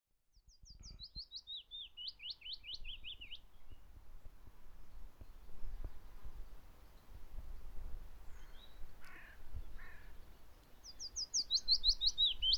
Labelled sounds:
Willow Warbler (Phylloscopus trochilus)
- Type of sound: song
- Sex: male
- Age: adult
- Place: Dumfries and Galloway, Scotland, United Kingdom
- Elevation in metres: 50
- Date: 2022-04-20 10:00